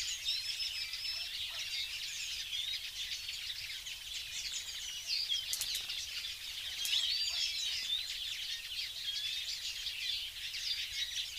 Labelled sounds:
Common Linnet (Linaria cannabina)